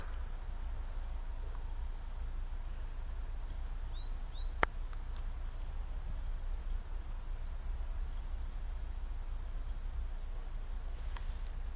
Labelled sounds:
Coal Tit (Periparus ater)
- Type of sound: call, song
- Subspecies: ater
- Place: Gmina Kęty (near Kęty), Powiat oświęcimski, Małopolskie, Poland
- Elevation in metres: 280
- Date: 2021-03-26 13:01